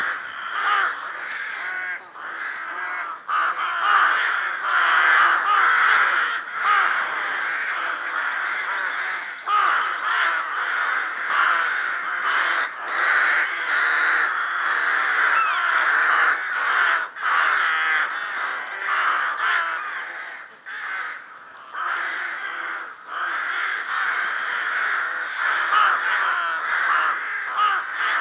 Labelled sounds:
Rook (Corvus frugilegus)
- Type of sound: call
- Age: adult
- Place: Liminka, Northern Ostrobothnia, Finland
- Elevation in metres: 10
- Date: 2023-05-14 09:10
- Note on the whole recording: Adult calls from a colony